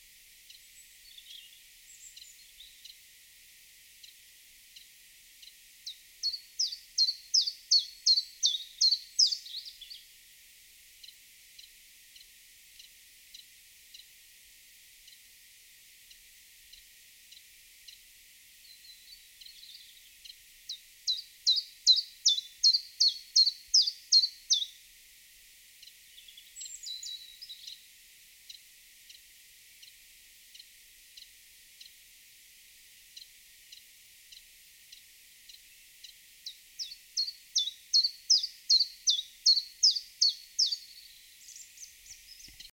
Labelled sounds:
Common Chiffchaff (Phylloscopus collybita)